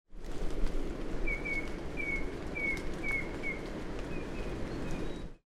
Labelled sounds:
Cajamarca Antpitta (Grallaria cajamarcae)
- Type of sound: song
- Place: Bosque Paja Blanca, Chota, Cajamarca, Peru
- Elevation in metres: 2900
- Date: 2008-08-08 08:11